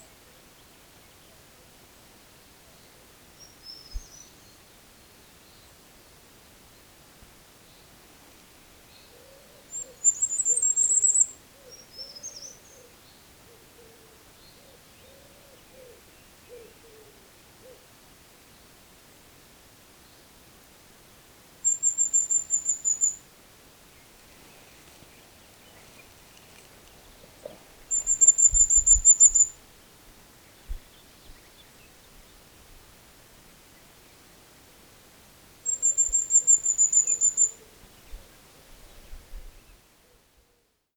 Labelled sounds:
Common Firecrest (Regulus ignicapilla)
- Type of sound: song